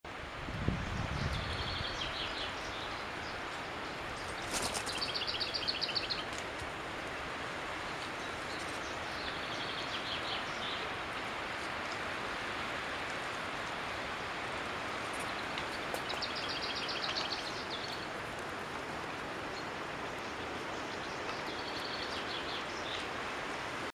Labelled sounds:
Common Chaffinch (Fringilla coelebs)
- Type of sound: song
- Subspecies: coelebs
- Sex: male
- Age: adult
- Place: Medyn, Pidvolochys'kyi district, Ternopil's'ka oblast, Ukraine
- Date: 2021-05-03 12:12